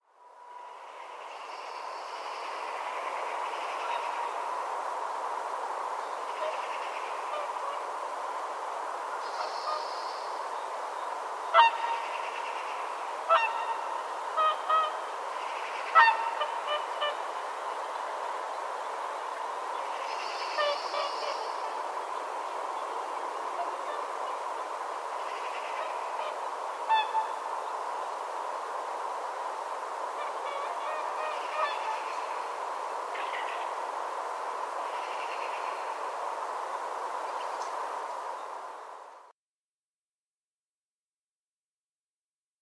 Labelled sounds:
Whooper Swan (Cygnus cygnus)
- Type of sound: flight call
- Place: Stockholm, Stockholm Municipality, Stockholms län, Sweden
- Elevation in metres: 40
- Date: 2021-03-23 06:30
- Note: Migrating birds over Stockholm City